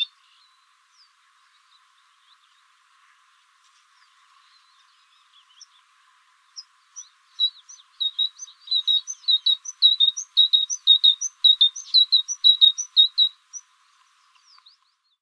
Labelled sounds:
Bluethroat (Luscinia svecica)
- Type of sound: song